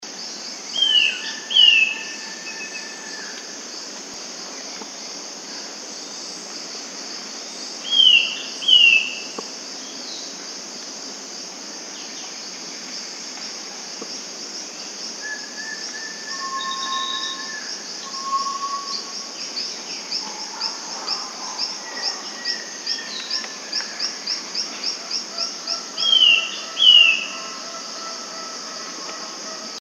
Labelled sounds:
Ringed Antpipit (Corythopis torquatus)
- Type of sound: song
- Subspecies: sarayacuensis
- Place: Shiripuno Amazon Lodge, Huaorani reserve, border of Orellana and Pastaza, Ecuador
- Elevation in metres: 230
- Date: 2007-05-12 07:58